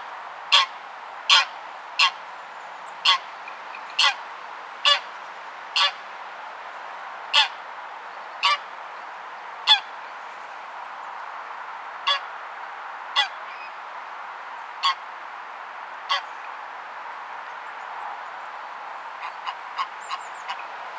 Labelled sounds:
Greylag Goose (Anser anser)
- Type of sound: call